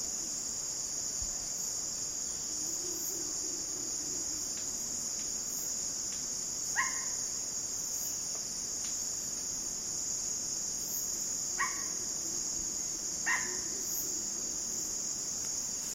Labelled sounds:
Dusky Friarbird (Philemon fuscicapillus)